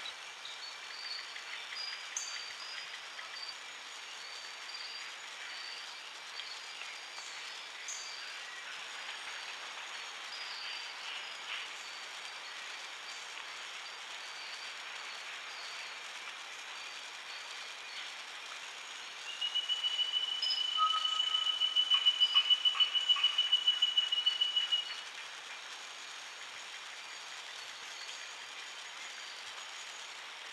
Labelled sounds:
Solitary Tinamou (Tinamus solitarius)
- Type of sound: song